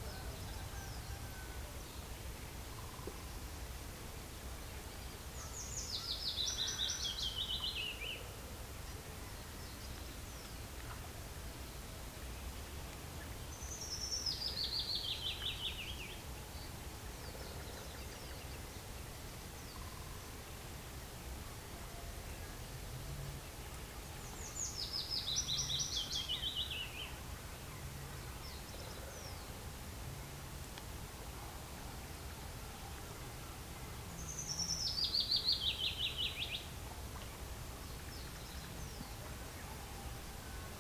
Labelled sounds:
Willow Warbler (Phylloscopus trochilus)
- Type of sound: song